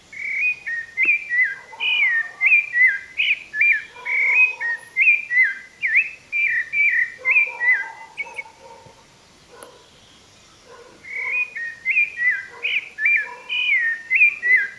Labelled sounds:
Rufous-bellied Thrush (Turdus rufiventris)
- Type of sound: song